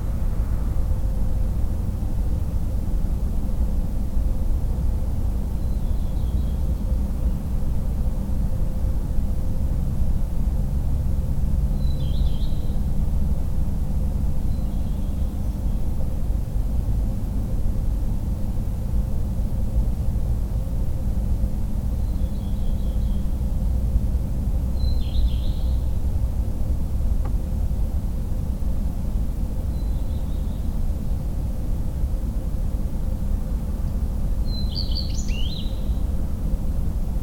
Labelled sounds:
Common Redstart (Phoenicurus phoenicurus)
- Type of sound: song